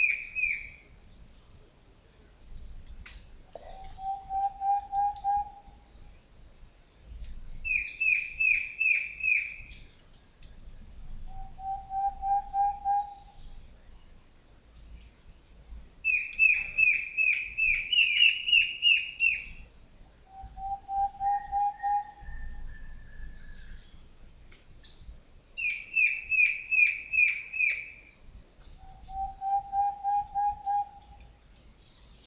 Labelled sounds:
Thrush-like Antpitta (Myrmothera campanisona)
- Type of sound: song